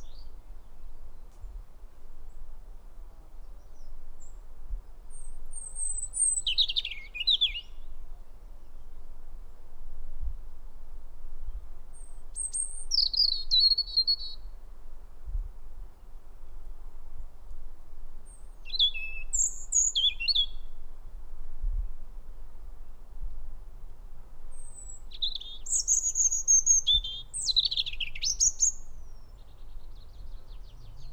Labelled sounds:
European Robin (Erithacus rubecula)
- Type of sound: song